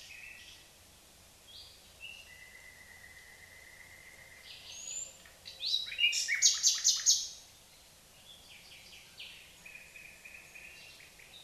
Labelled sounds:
Common Nightingale (Luscinia megarhynchos)
- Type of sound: song